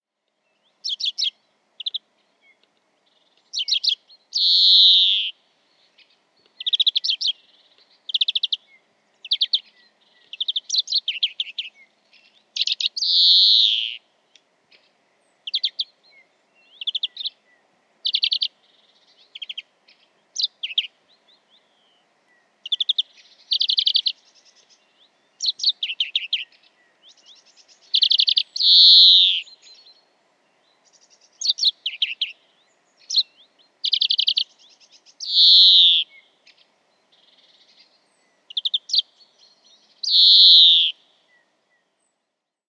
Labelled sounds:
European Greenfinch (Chloris chloris)
- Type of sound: song
- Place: Ekmans, Umeå, Västerbottens län, Sweden
- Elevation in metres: 10
- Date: 2022-03-09 09:00